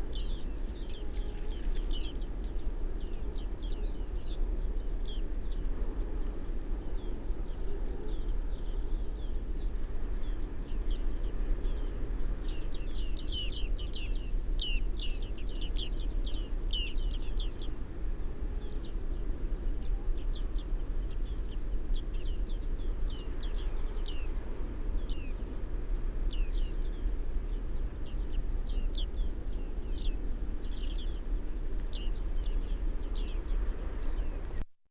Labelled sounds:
Bearded Reedling (Panurus biarmicus)
- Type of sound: call